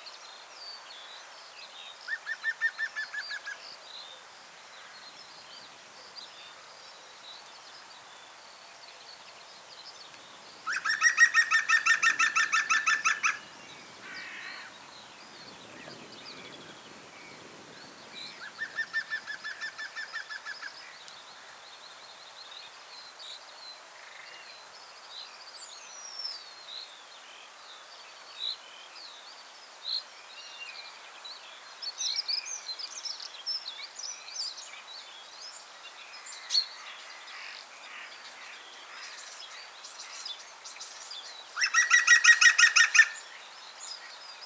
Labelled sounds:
European Green Woodpecker (Picus viridis)
- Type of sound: song